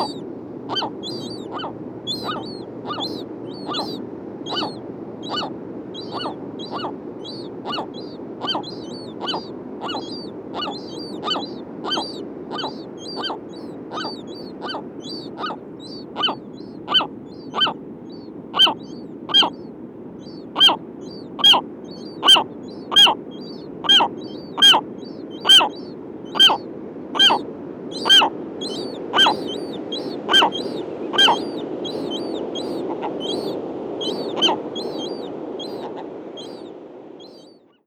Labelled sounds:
Western Gull (Larus occidentalis)